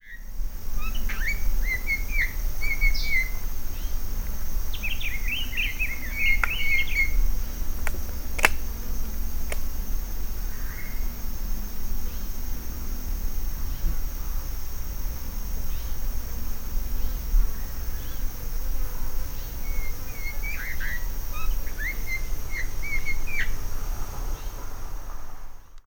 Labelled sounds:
Blue-bellied Parrot (Triclaria malachitacea)
- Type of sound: song
- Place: Praia Grande, Praia Grande, Santa Catarina, Brazil
- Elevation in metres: 550
- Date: 2016-03-06 16:30
- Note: ID 100% certain; no filter; 4m from the ground, 7m from mic; individual (male) remained perched during the recording. Atlantic semi-deciduous forest. Recorded with ZOOM H5n and Sennheiser ME66 shotgun mic